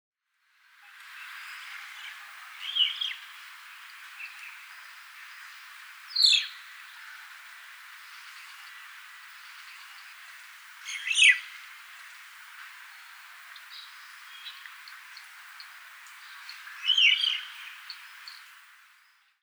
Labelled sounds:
Crested Myna (Acridotheres cristatellus)
- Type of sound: call
- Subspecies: cristatellus
- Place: Tianlin Community, Shanghai, China
- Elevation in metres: 10
- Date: 2021-05-31 07:00